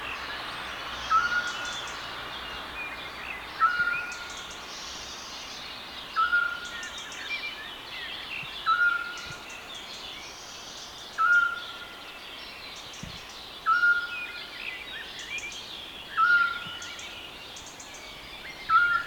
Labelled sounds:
Eurasian Scops Owl (Otus scops)
- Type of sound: song
- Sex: male
- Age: adult
- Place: Chalon-sur-Saône, Saône-et-Loire, Bourgogne-Franche-Comté, France
- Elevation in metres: 180
- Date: 2020-04-27 06:00